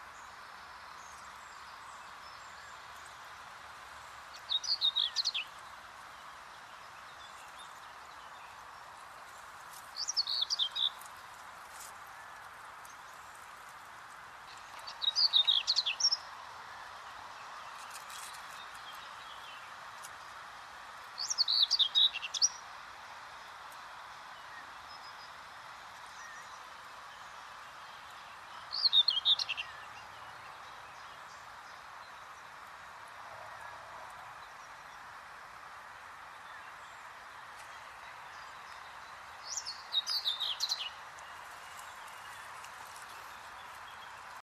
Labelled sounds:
Common Whitethroat (Curruca communis)